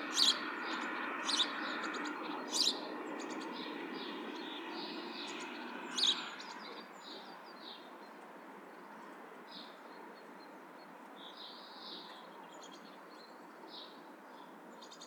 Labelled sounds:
House Sparrow (Passer domesticus)
- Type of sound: call